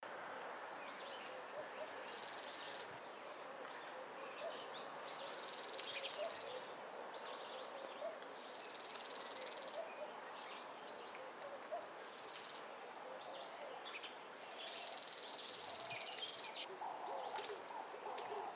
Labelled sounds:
African Firefinch (Lagonosticta rubricata)
- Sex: female, male
- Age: adult
- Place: Makana Local Municipality (near Grahamstown), Western District, Eastern Cape, South Africa
- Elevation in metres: 600
- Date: 2020-04-15 10:00
- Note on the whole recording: Both male and female seen calling from very high up in a tree in a suburban garden in autumn